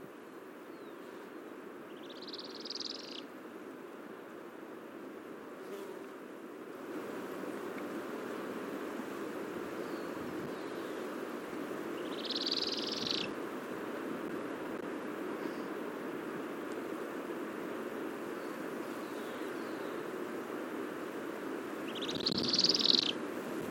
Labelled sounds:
Streak-backed Canastero (Asthenes wyatti)
- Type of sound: song
- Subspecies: sanctaemartae
- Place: Laguna #3, Complejo de Lagunas de Sevilla, Sierra Nevada de Santa Marta, Ciénaga, Magdalena, Colombia
- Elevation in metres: 3800
- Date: 2016-12-18 09:00